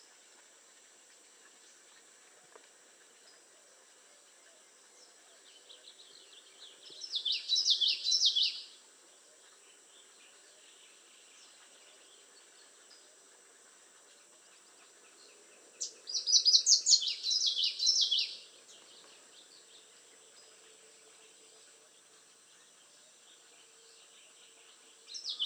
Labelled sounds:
American Yellow Warbler (Setophaga aestiva)
- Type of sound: song